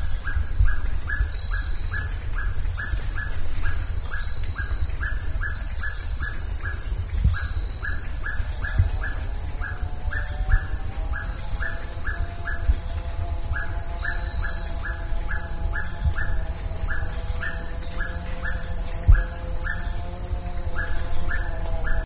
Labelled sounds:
Blackish Tapaculo (Scytalopus latrans)
- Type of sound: song